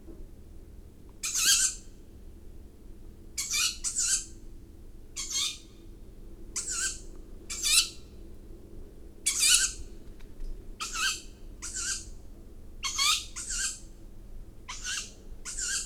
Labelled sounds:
Tawny Owl (Strix aluco)
- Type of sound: call